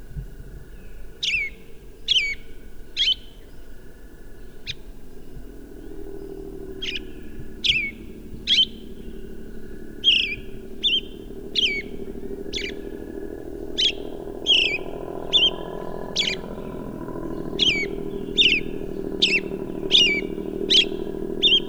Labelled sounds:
American Robin (Turdus migratorius)
- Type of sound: song